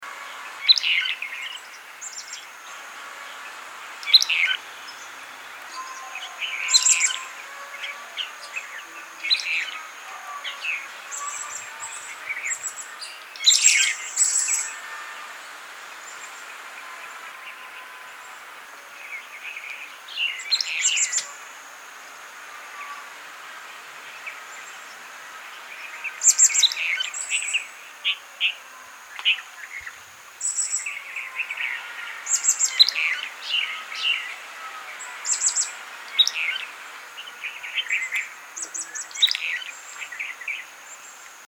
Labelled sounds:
Sri Lanka Swallow (Cecropis hyperythra)
- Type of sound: flight call
- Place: Sinharaja NP, Ratnapura, Sri Lanka
- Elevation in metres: 500
- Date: 2014-12-12